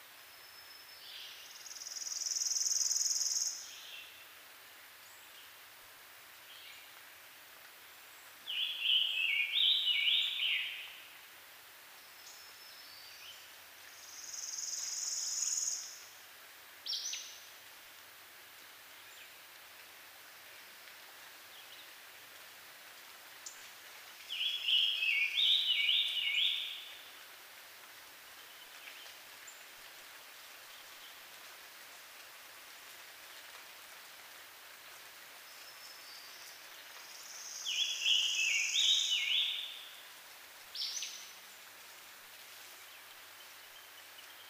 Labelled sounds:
Scarlet Tanager (Piranga olivacea)